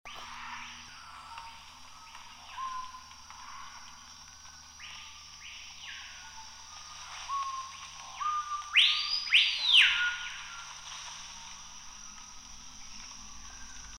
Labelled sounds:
Screaming Piha (Lipaugus vociferans)
- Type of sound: lek
- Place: Cocha Cashu Biological Station, Peru
- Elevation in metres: 250
- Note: Recording taken off video